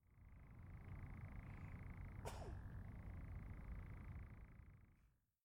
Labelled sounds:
European Nightjar (Caprimulgus europaeus)
- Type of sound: wing flap
- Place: Hamburg, Hamburg, Germany
- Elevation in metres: 50
- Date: 2016-06-03 23:00